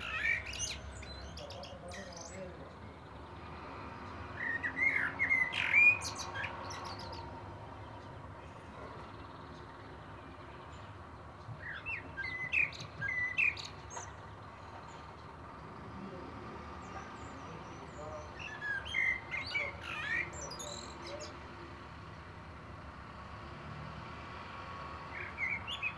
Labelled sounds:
Common Blackbird (Turdus merula)
- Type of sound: song